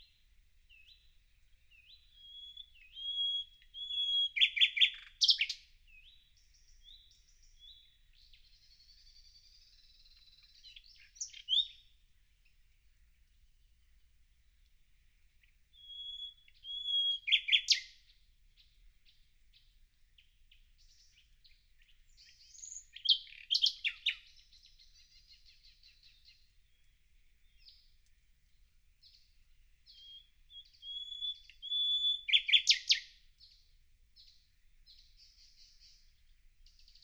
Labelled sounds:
Common Nightingale (Luscinia megarhynchos)
- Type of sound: song